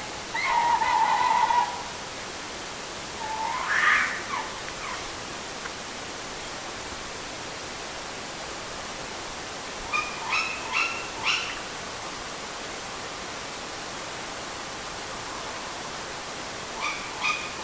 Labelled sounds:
Tawny Owl (Strix aluco)
- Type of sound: call